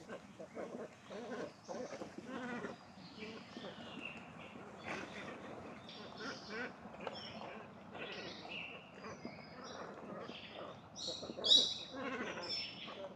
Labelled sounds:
Great Cormorant (Phalacrocorax carbo)
- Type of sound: call